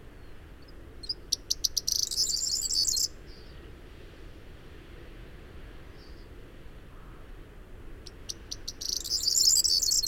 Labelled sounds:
Corn Bunting (Emberiza calandra)
- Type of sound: song